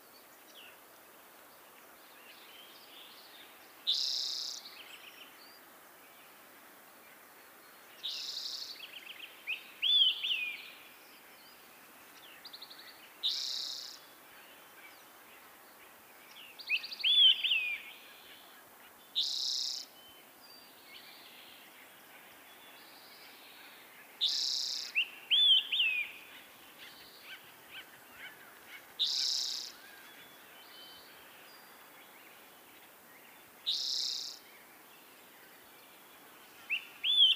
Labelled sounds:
Olive-sided Flycatcher (Contopus cooperi)
- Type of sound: song